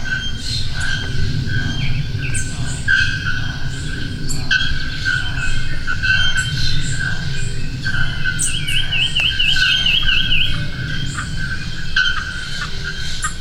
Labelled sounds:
Lemon-chested Greenlet (Hylophilus thoracicus)
- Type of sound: song